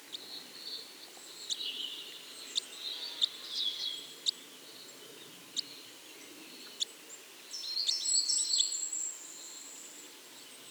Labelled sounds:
Red Crossbill (Loxia curvirostra)
- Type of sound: call, flight call
- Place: Col de la Faucille, Ain, France
- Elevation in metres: 1300
- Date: 2018-06-25 06:30